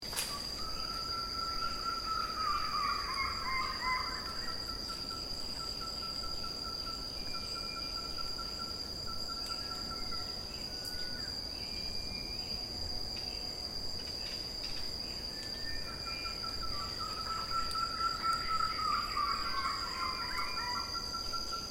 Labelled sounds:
Red-billed Dwarf Hornbill (Lophoceros camurus)
- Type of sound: song
- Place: Mbam et Djerem National Park, WCS research station for Chimpanzee studies, main camp, Cameroon
- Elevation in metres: 750
- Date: 2019-03-04 18:00
- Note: Same male as XC467994 but four minutes later